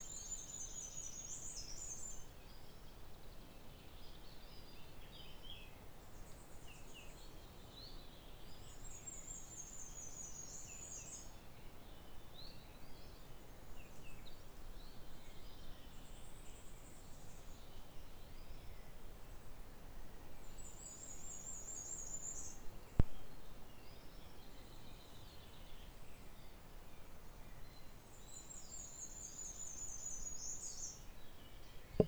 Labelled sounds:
Goldcrest (Regulus regulus)
- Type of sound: song
- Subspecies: sanctaemariae
- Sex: male
- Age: adult
- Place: Barreiro da Faneca, Vila do Porto, Azores, Portugal
- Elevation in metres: 220
- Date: 2023-04-30 14:09